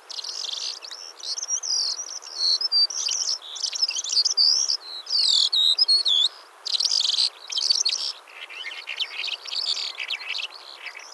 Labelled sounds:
Calandra Lark (Melanocorypha calandra)
- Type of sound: flight song